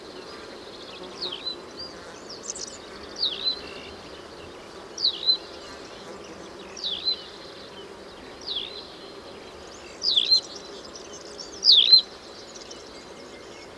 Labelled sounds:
Tawny Pipit (Anthus campestris)
- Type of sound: song
- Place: Arrondissement de Carpentras (near Lagarde-d'Apt), Vaucluse, Provence-Alpes-Côte d'Azur, France
- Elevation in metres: 1100
- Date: 2021-06-15 08:00